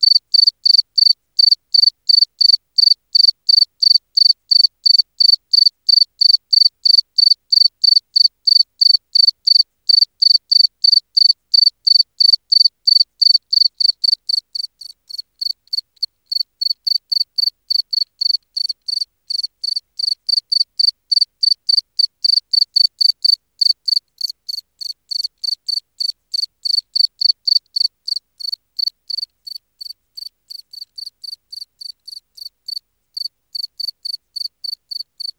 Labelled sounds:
Two-spotted Cricket (Gryllus bimaculatus)
- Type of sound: calling song